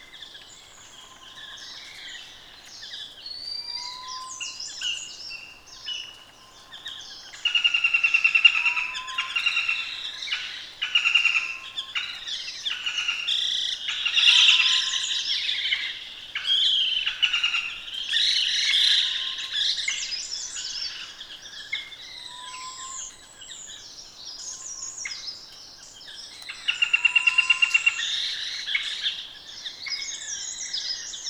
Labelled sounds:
Scaly-bellied Woodpecker (Picus squamatus)
- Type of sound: call